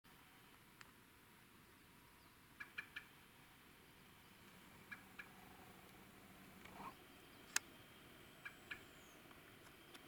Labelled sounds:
Red-throated Thrush (Turdus ruficollis)
- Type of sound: call
- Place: Ulaganskiy rayon, Altay Republits, Russian Federation
- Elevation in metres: 2100
- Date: 2017-06-09 18:00